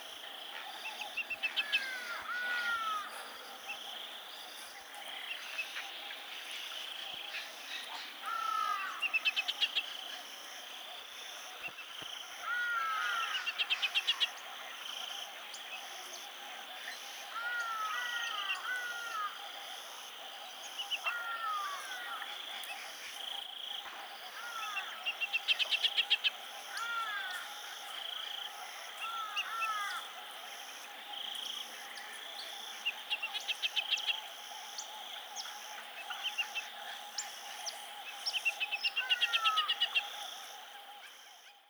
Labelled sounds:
African Finfoot (Podica senegalensis)
- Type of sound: call